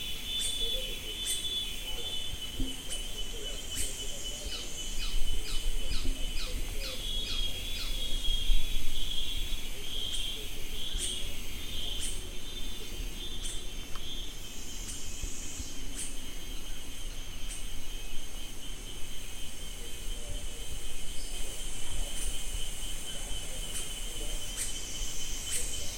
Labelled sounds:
Ochre-bellied Flycatcher (Mionectes oleagineus)
- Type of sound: song